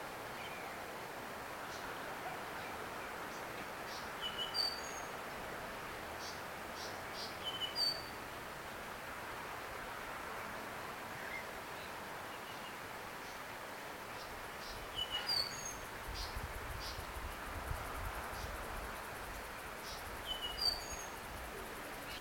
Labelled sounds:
Brown Thornbill (Acanthiza pusilla)
- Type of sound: song